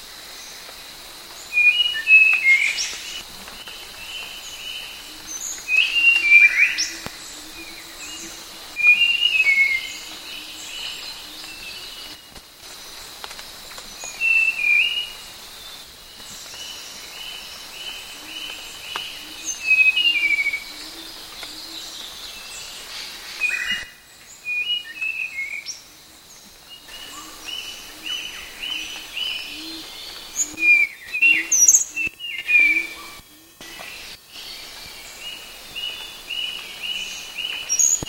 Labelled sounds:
Sulawesi Blue Flycatcher (Cyornis omissus)
- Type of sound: song